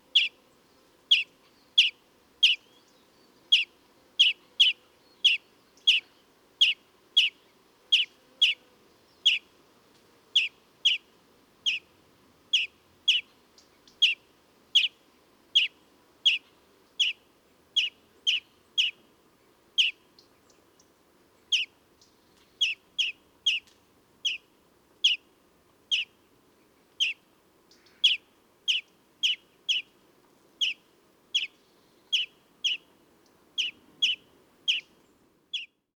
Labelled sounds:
European Greenfinch (Chloris chloris)
- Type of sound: begging call